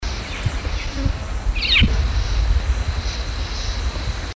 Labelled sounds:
Brown-winged Starling (Aplonis grandis)
- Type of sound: flight call
- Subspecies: macrura
- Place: Mt Austen, Guadalcanal, Solomon Islands
- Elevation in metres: 360
- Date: 2006-11-19 09:50
- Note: Tape ref. B 162